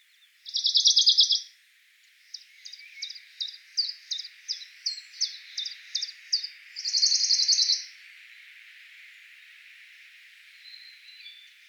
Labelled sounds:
Western Bonelli's Warbler (Phylloscopus bonelli)
- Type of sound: song